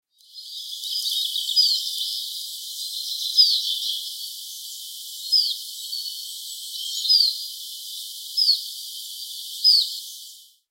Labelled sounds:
Iberian Chiffchaff (Phylloscopus ibericus)
- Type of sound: call
- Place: De Lieberg, Netherlands
- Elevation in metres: 10
- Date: 2010-05-06 17:11